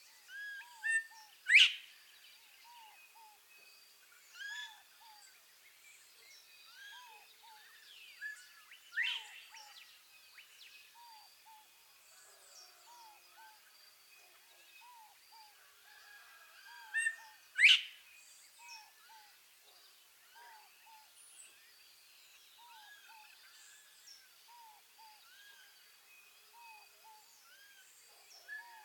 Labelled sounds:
Northern Bobwhite (Colinus virginianus)
- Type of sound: song